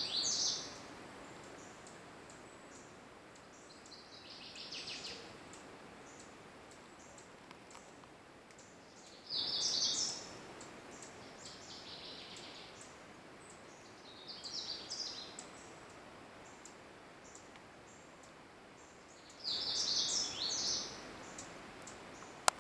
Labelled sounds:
Canada Warbler (Cardellina canadensis)
- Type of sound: song